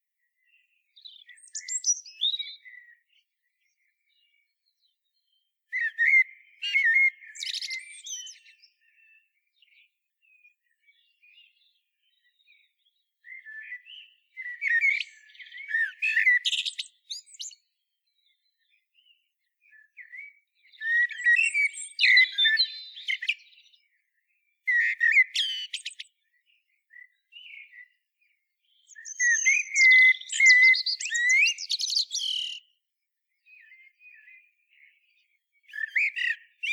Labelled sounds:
Common Blackbird (Turdus merula)
- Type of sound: song